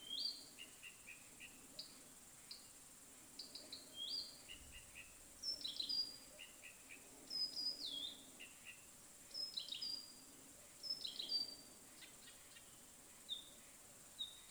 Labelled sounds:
Blyth's Reed Warbler (Acrocephalus dumetorum)
- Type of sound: song